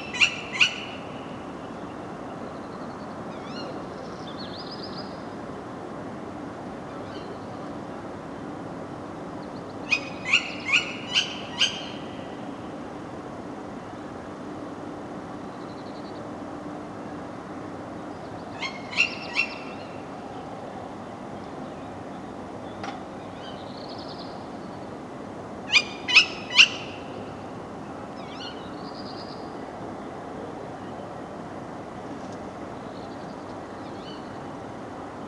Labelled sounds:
Tawny Owl (Strix aluco)
- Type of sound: call